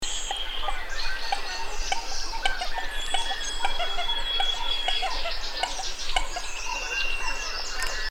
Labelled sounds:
American Coot (Fulica americana)
- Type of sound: call
- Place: 3 km south of Fishing Lake, SK, Canada
- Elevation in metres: 3
- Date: 2013-05-18 07:20